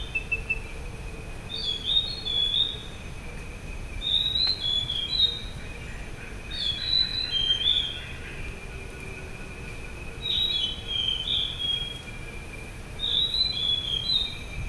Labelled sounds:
Forest Robin (Stiphrornis erythrothorax)
- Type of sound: song